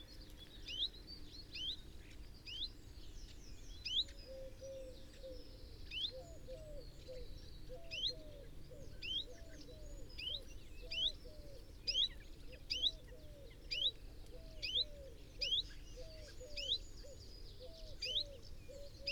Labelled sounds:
Common Chiffchaff (Phylloscopus collybita)
- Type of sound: call